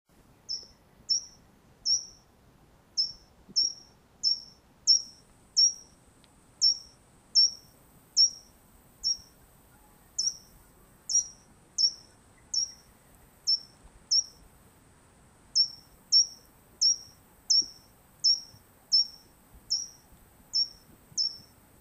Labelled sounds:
Short-toed Treecreeper (Certhia brachydactyla)
- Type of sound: call
- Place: Dahme-Spreewald (near Heidesee), Brandenburg, Germany
- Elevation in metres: 50
- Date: 2019-02-14 08:37